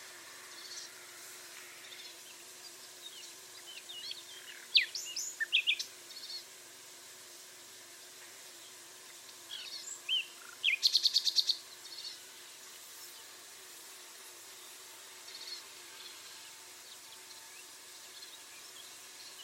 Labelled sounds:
Common Nightingale (Luscinia megarhynchos)
- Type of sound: song